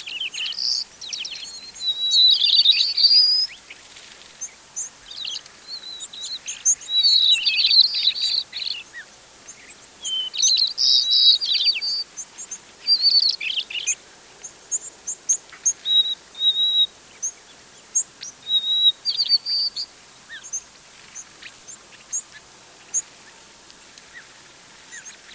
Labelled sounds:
White-crowned Sparrow (Zonotrichia leucophrys)